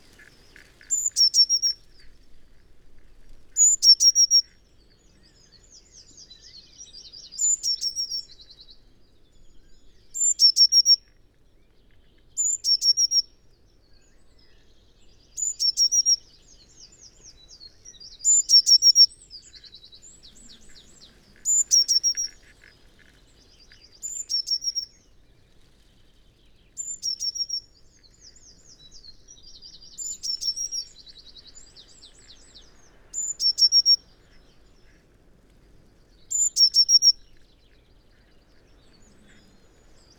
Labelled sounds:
Eurasian Blue Tit (Cyanistes caeruleus)
- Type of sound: call